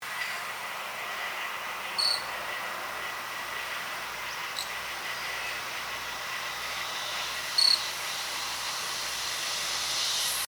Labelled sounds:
Short-tailed Pygmy Tyrant (Myiornis ecaudatus)
- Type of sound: call
- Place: Cristalino Jungle Lodge, Alta Floresta, Mato Grosso, Brazil
- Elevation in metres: 260
- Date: 2018-11-01 16:00